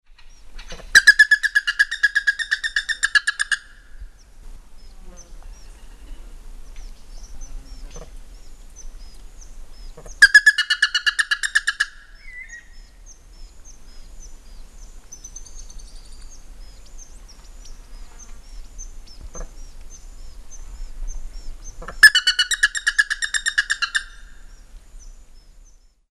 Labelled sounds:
Plumbeous Ibis (Theristicus caerulescens)
- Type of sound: song
- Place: Estancia Caparu, Santa Cruz, Bolivia
- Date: 2006-11-03